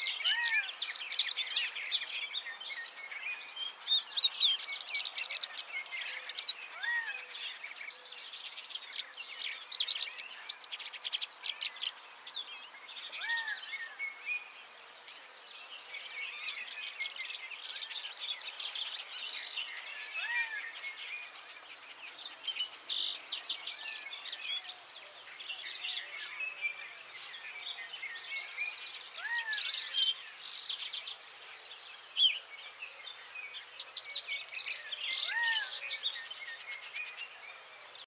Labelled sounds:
Lark Sparrow (Chondestes grammacus)
- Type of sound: song